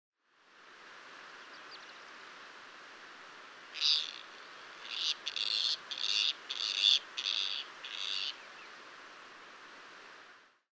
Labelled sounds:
Tibetan Partridge (Perdix hodgsoniae)
- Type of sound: song
- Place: Kanda Shan valley, Nangqian, Qinghai, China
- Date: 2019-07-13 16:00